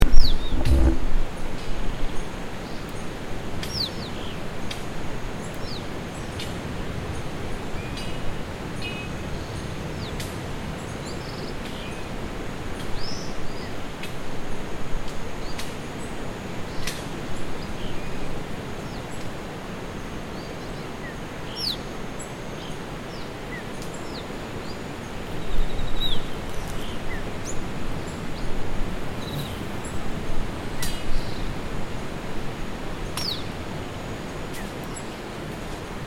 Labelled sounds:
Greenish Elaenia (Myiopagis viridicata)
- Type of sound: call
- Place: Liborina, Antioquia, Colombia
- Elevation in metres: 440
- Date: 2017-06-19 17:00
- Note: One male heard in forest interior, calling from canopy or upperstory in a small fragment of dry forest adyacent to the Cauca river. Also captured in mist net ( an adult male with brood patch). Recording distance was 20 meters. Based in Fitzpatrick (2004) must to corresponds to M. viridicata pallens